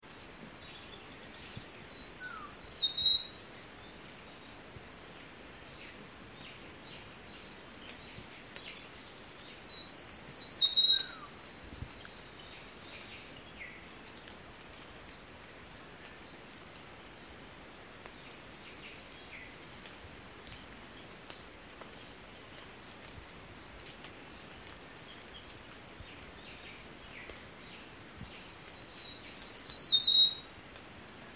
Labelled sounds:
Russet-crowned Warbler (Myiothlypis coronata)
- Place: Bosque nublado de Roble, Huancavelica, Peru
- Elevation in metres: 1800
- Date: 2022-01-30 07:00
- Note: Grabación realizada dentro de una marañas de bambu cercana a sembríos